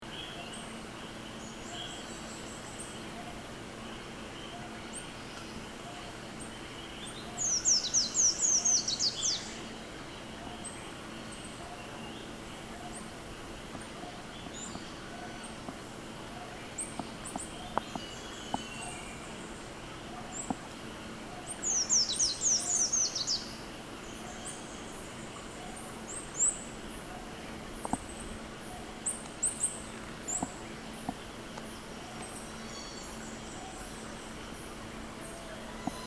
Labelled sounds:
Visayan Rhabdornis (Rhabdornis rabori)
- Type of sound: call
- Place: Negros; Mt. Canlaon, Philippines
- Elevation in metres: 900
- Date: 2010-05-05
- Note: Previously published on AVoCet as AV10579. Certainty: slightly less than 100%. ID determined by: not specifically indicated; recordist normally sees birds recorded and indicates if any question. GPS: estimate from Google Earth